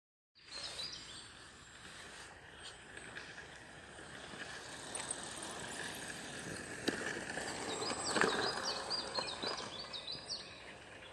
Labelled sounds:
Common Chiffchaff (Phylloscopus collybita)
- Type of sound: song
- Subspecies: tristis
- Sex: male
- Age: adult
- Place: Stockholm, Stockholm Municipality, Stockholms län, Sweden
- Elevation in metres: 10
- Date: 2020-06-10 08:30
- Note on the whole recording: Recording slightly modified,small disturbing sounds removed